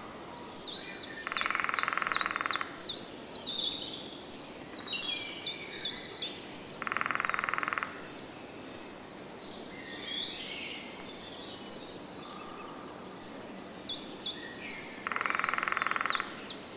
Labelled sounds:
Lesser Spotted Woodpecker (Dryobates minor)
- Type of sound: drumming